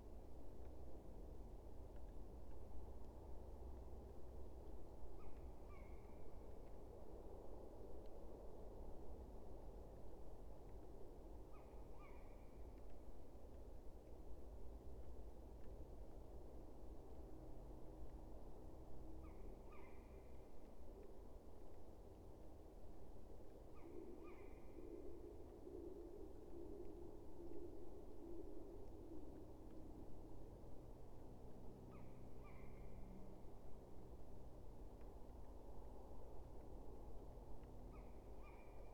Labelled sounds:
Great Grey Owl (Strix nebulosa)